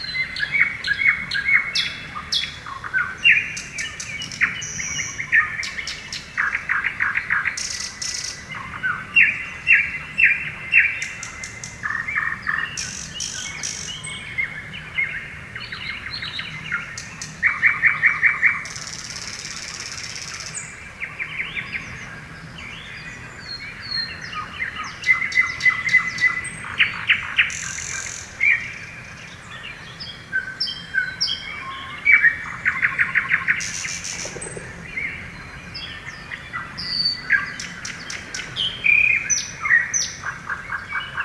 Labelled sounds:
Thrush Nightingale (Luscinia luscinia)
- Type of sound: song